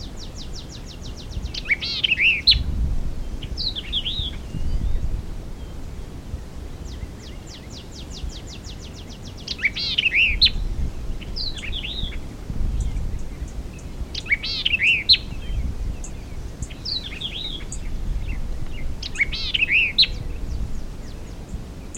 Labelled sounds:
White-eyed Vireo (Vireo griseus)
- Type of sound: song